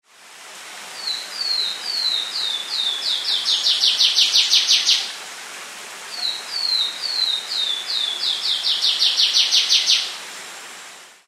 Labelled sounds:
Buff-rumped Warbler (Myiothlypis fulvicauda)
- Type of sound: song
- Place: PRN Barbas-Bremen // Circuito Turistico Sur Oriente, Pereira, Risaralda, Colombia
- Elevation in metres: 2000
- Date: 2018-11-16 07:00
- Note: Same as XC443162